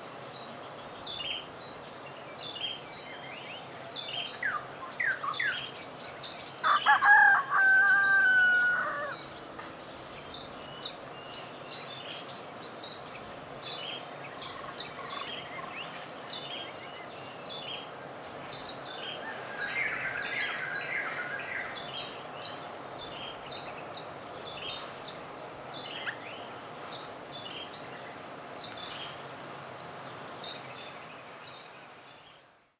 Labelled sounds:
Orange-bellied Flowerpecker (Dicaeum trigonostigma)
- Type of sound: song